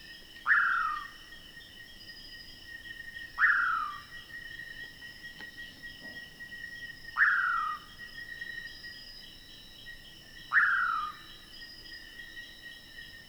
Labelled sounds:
Ocellated Poorwill (Nyctiphrynus ocellatus)
- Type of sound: song